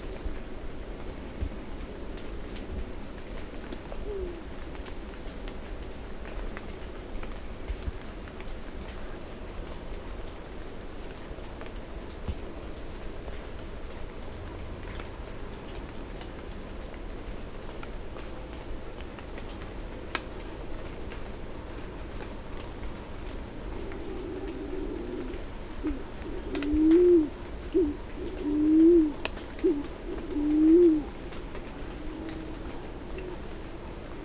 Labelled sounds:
Scaled Pigeon (Patagioenas speciosa)
- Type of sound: song